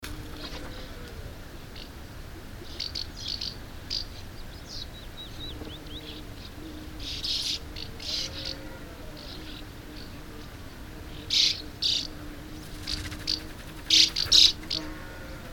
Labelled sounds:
Sand Martin (Riparia riparia)
- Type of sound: begging call, call, flight call
- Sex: female, male
- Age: juvenile
- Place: Kilninver, Argyll and Bute, Scotland, United Kingdom
- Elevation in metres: 80
- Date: 2005-08-09 06:20
- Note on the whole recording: Sand martin colony soundscape ... no filtering ... parabolic on a tripod ... colony in a passing place on a single track road in a bank some 2m high